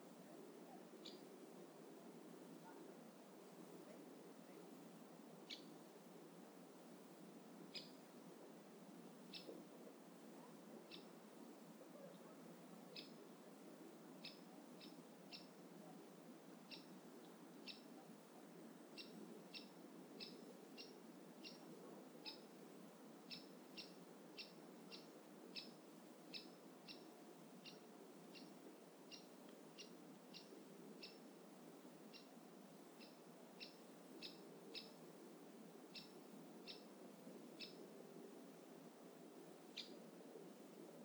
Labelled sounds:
Great Spotted Woodpecker (Dendrocopos major)
- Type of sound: alarm call
- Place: Bobingen / Schwettinger -in Bayern, Germany
- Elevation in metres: 516
- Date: 2020-11-06